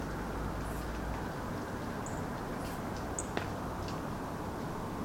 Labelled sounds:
Hawfinch (Coccothraustes coccothraustes)
- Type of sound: nocturnal flight call
- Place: Mouroux, Seine-et-Marne, Île-de-France, France
- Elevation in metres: 140
- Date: 2022-09-11 05:00